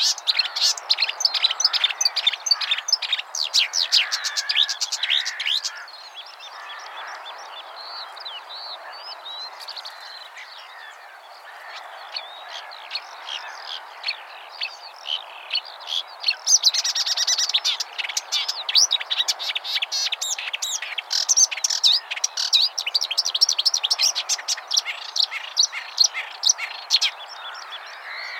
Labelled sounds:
Marsh Warbler (Acrocephalus palustris)
- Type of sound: song